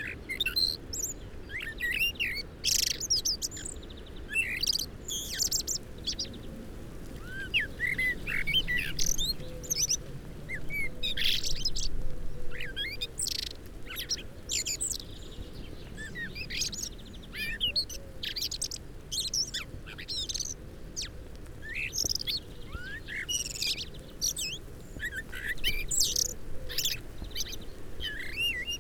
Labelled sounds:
Common Blackbird (Turdus merula)
- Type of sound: song